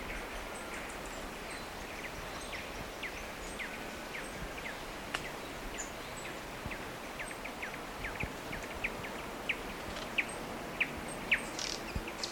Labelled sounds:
Common Bush Tanager (Chlorospingus flavopectus)